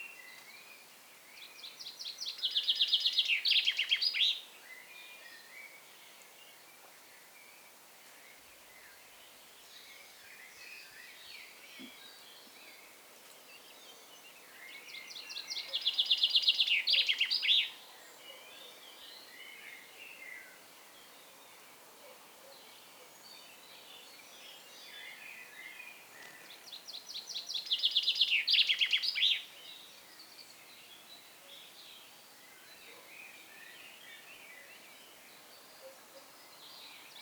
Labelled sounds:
Common Chaffinch (Fringilla coelebs)
- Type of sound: song